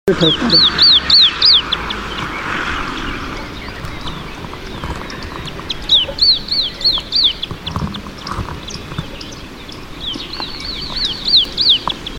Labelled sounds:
Yellow-eyed Babbler (Chrysomma sinense)
- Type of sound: song
- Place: gir national park gujarat india, India
- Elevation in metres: 160
- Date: 2013-08-28 04:30